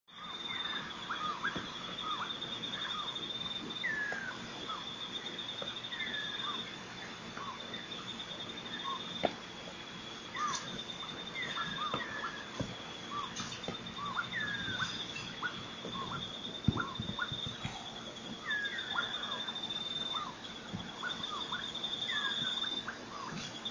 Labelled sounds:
Pauraque (Nyctidromus albicollis)
- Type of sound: calls? song?
- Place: Quebrada Shambo, Zona Reservada Laquipampa, Ferrenafe, Lambayeque, Peru
- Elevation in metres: 1400
- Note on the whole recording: almost 10 minutes. various sound types. Ciccaba albitarsis calls 3 times between 4:50 and 6:10 (mystery 930)